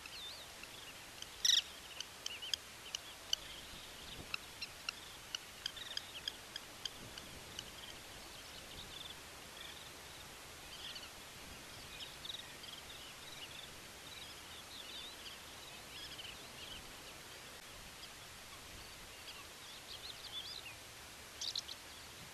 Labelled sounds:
Collared Pratincole (Glareola pratincola)